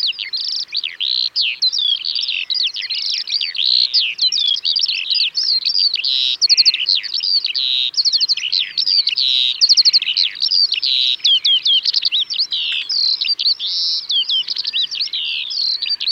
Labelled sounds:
Eurasian Skylark (Alauda arvensis)
- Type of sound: song